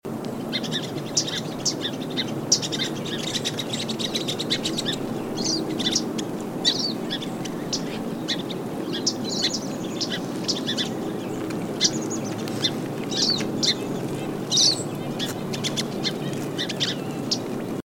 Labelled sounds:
Pine Siskin (Spinus pinus)
- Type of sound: flight calls of flock taking flight
- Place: Rocky Point Bird Observatory, Metchosin, Vancouver Island, BC, Canada
- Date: 2012-09-08 09:47